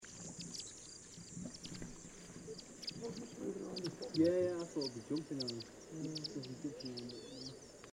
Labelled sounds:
African Silverbill (Euodice cantans)
- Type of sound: flight call
- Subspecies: familiaris
- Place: Marabah, Ragal Almaa, Aseer Province, Saudi Arabia
- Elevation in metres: 340
- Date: 2022-08-20 19:00